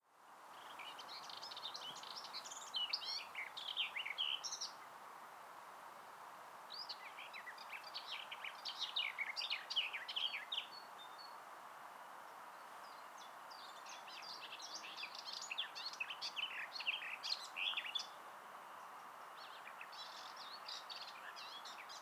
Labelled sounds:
Garden Warbler (Sylvia borin)
- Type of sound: song
- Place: Erik's Boomgaard, Natuurpunt Asse (near Asse), Vlaams-Brabant, Vlaanderen, Belgium
- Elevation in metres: 30
- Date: 2019-05-04 10:55
- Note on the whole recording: Editing: Hi-pass filter 1,5 kHz 6db